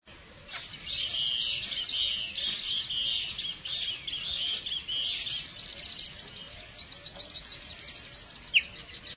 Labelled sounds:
Yellow-bellied Elaenia (Elaenia flavogaster)
- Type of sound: song
- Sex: female, male
- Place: Rincón de las Mercedes, Santo Tomé Department, Corrientes, Argentina
- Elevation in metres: 90
- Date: 2000-10-24 11:00
- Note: Duets of an elaenia pair perched on an Urunday tree at the forest edge